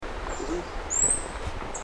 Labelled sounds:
Orange-breasted Fruiteater (Pipreola jucunda)
- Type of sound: song
- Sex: male
- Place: Distrito Metropolitano de Quito, Pichincha, Ecuador
- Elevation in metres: 1900
- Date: 2014-07-08 08:00